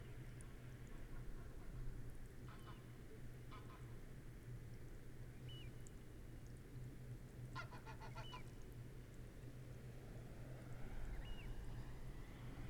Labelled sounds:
Greylag Goose (Anser anser)
- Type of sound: call, flight call
- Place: Dervaig, Argyll and Bute, United Kingdom
- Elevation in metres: 0
- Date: 2015-04-12 21:17
- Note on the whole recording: Greylag call ... not filtered ... parabolic ... background noise ... incoming birds